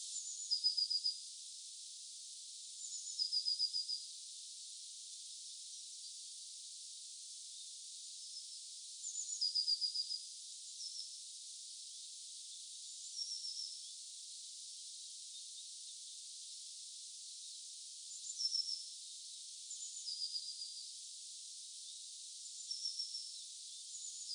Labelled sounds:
Eurasian Blue Tit (Cyanistes caeruleus)
- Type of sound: call, song
- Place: Siebentischwald, Augsburg, Bavarian Swabia, Bavaria(katta 1), Germany
- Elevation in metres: 500
- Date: 2016-02-14 10:00